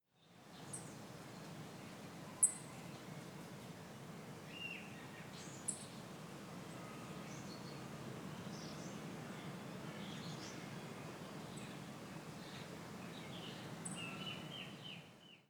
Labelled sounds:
Song Thrush (Turdus philomelos)
- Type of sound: flight call
- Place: Cordes-sur-Ciel, Tarn, Occitanie, France
- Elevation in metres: 280
- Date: 2020-03-22 06:30